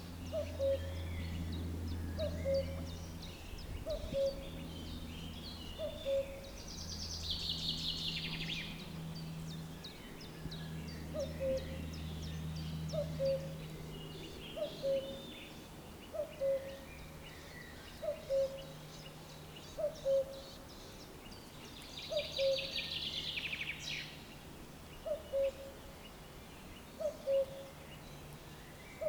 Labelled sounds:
Common Cuckoo (Cuculus canorus)
- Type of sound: song